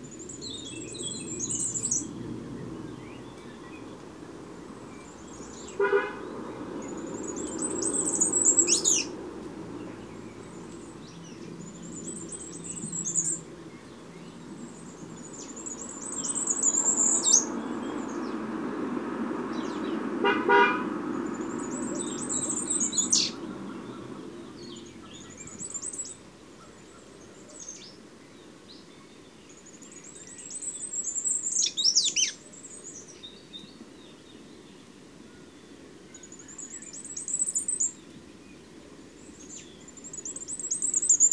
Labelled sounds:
Goldcrest (Regulus regulus)
- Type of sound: song